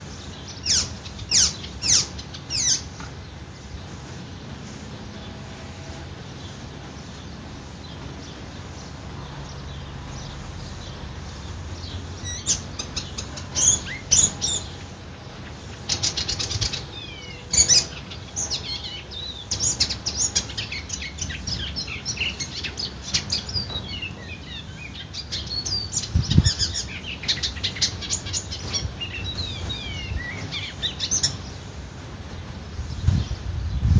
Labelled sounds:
Icterine Warbler (Hippolais icterina)
- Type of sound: song
- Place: Majorca (near Urbanització Sant Marçal), Illes Balears, Illes Balears, Spain
- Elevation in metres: 100
- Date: 2015-05-14 10:00
- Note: Singing hidden in olive trees for most of morning. Recorded on mobile phone. Also was seen close up from directly below, showing very wide bill base and pure lemon yellow underparts. Unfiltered beyond any mobile phone Voice Recorder filtering. Normalized at -3dB